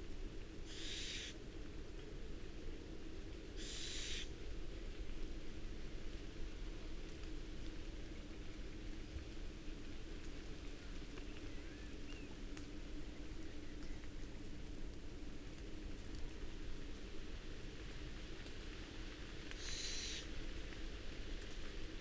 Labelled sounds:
Little Owl (Athene noctua)
- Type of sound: call